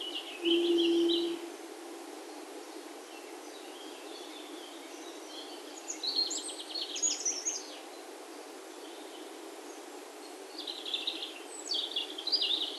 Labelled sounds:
European Robin (Erithacus rubecula)
- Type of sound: song